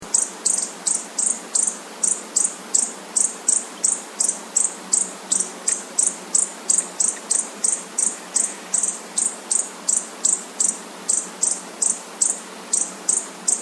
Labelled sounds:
Speckled Hummingbird (Adelomyia melanogenys)
- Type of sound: call
- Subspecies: inornata
- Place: Old rd Cochabamba - V. Tunari, Camp 3; Carrasco NP, Cochabamba, Bolivia
- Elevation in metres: 1500
- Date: 1996-07-18 9:47
- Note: A perched bird. Calls consist of 3 to 5 notes about 4/100th of a second apart